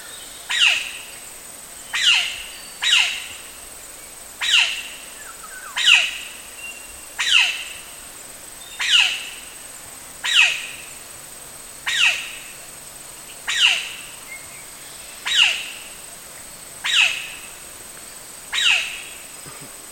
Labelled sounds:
White-bellied Woodpecker (Dryocopus javensis)
- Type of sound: call